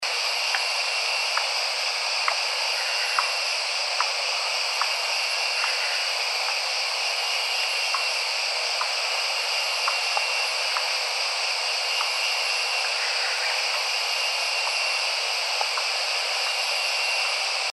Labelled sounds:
Rail-babbler (Eupetes macrocerus)
- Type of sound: clucking
- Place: The Gap, Selangor, Malaysia
- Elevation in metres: 900
- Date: 2008-06-07 14:01